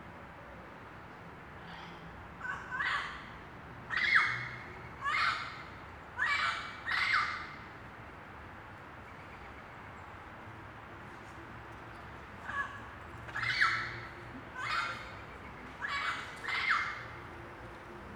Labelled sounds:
Yellow-headed Amazon (Amazona oratrix)
- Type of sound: call